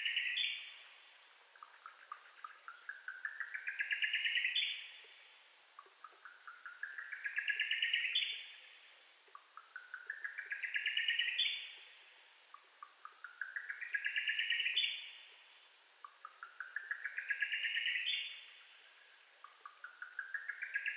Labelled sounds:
Buff-collared Nightjar (Antrostomus ridgwayi)
- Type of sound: song